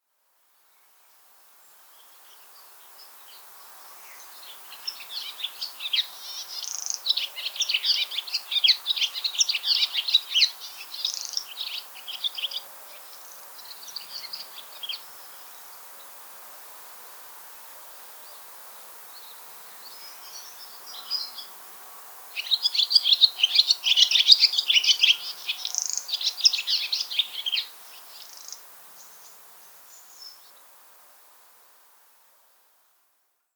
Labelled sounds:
Barn Swallow (Hirundo rustica)
- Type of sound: song
- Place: Arnhem, Arnhem, Gelderland, Netherlands
- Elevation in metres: 10
- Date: 2019-07-02 06:11